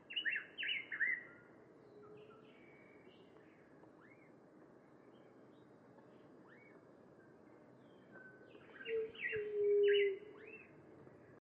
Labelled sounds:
White-tipped Dove (Leptotila verreauxi)
- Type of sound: song